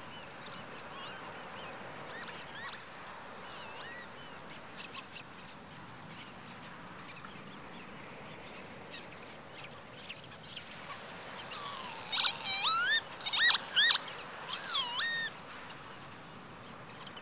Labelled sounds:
Northern Lapwing (Vanellus vanellus)
- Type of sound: nocturnal flight call